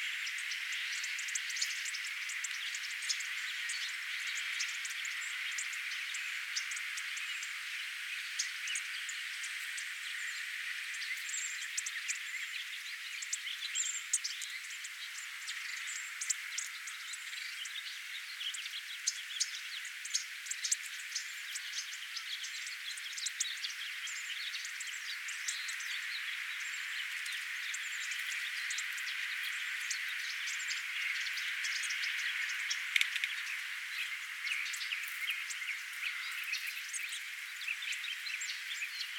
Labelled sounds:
American Bushtit (Psaltriparus minimus)
- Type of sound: call